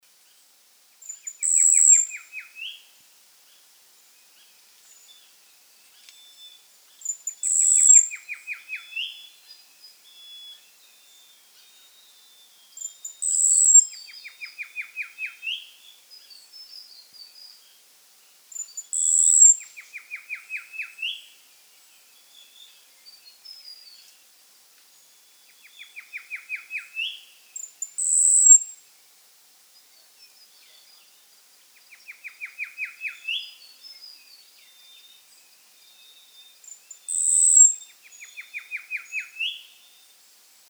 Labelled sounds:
Sulawesi Bush Warbler (Locustella castanea)
- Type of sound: song
- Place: Wolo, Kolaka Regency, South East Sulawesi, Indonesia
- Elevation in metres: 1900
- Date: 2018-09-19 16:12
- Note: This could be a new taxon. Playback experiments suggested that this taxon makes two song types, one of which (this one) is similar to those from other parts of Sulawesi, the other being a novel song (e.g. XC601648, XC601650). It is possible that the two song types are made by different members of a pair, but this requires confirmation. Both song types were heard at every elevation where Locustella were found